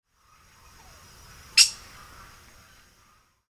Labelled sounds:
Squirrel Cuckoo (Piaya cayana)
- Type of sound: alarm call
- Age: adult
- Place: Queimados, Rio de Janeiro, Brazil
- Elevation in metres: 60
- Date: 2020-08-23 09:33